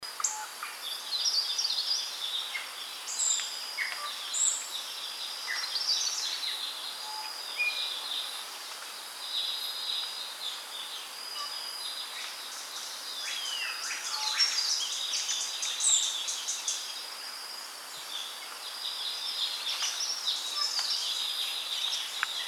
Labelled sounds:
Brown-winged Starling (Aplonis grandis)
- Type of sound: call
- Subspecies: macrura
- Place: Chupukama Ridge Guadalcanal 1320m, Solomon Islands
- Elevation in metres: 1320
- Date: 2015-09-15 09:29